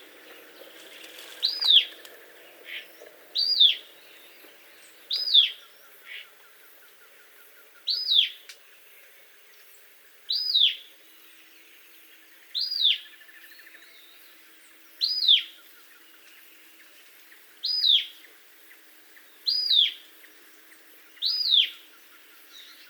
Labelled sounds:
Stripe-backed Antbird (Myrmorchilus strigilatus)
- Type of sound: call